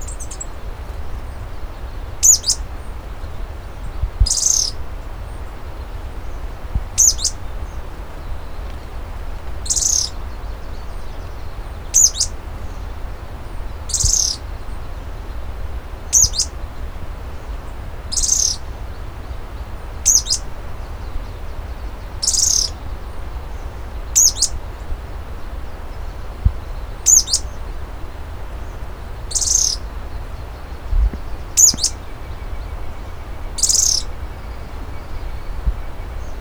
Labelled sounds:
Agile Tit-Tyrant (Uromyias agilis)
- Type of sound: dawn song